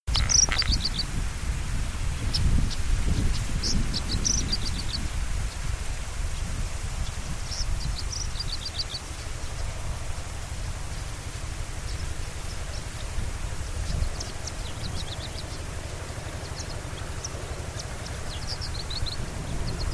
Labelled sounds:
Horsfield's Bush Lark (Mirafra javanica)
- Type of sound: song
- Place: South of Tuguegerao Luzon, Philippines
- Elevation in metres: 200
- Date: 2014-03-15 12:30